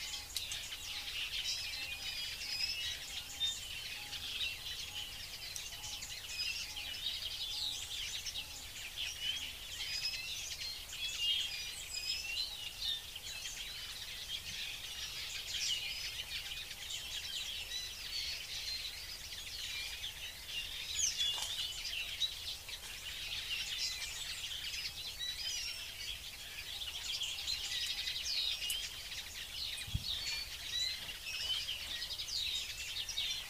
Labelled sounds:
Common Linnet (Linaria cannabina)